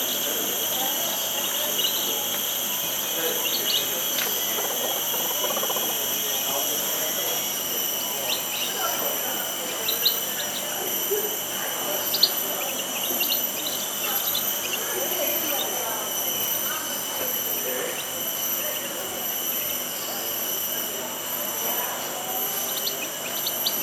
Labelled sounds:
White-breasted Waterhen (Amaurornis phoenicurus)
- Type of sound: call
- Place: Sungei Buloh Wetland Reserve, Singapore
- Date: 2021-09-05 12:03